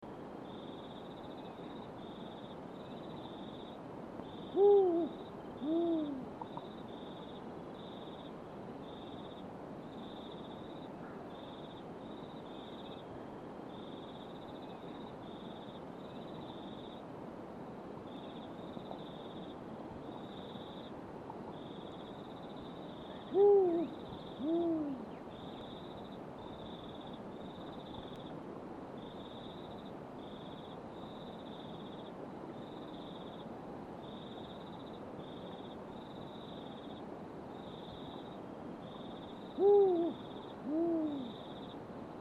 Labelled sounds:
Spotted Eagle-Owl (Bubo africanus)
- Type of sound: song
- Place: Aloe Canyons area, Swellendam Local Municipality, Overberg District Municipality, Western Cape, South Africa
- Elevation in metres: 90
- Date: 2019-11-19 00:37